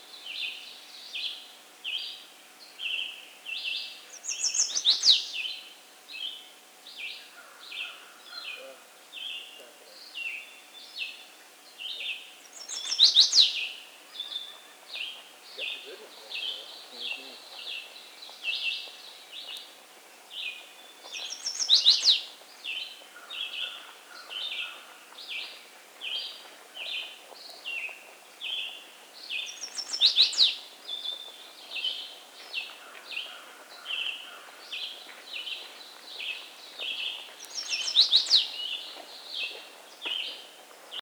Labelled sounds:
Chestnut-sided Warbler (Setophaga pensylvanica)
- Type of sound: song